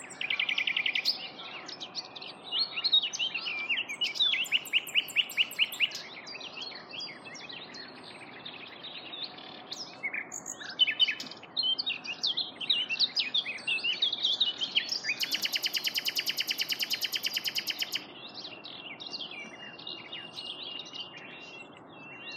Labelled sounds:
Common Nightingale (Luscinia megarhynchos)
- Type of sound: song